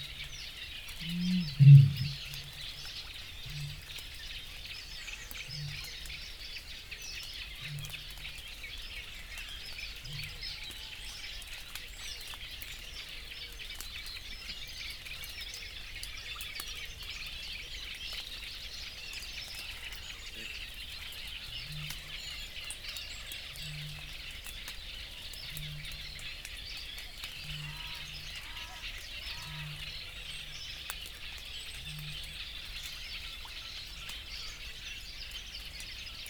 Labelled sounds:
Eurasian Bittern (Botaurus stellaris)
- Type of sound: song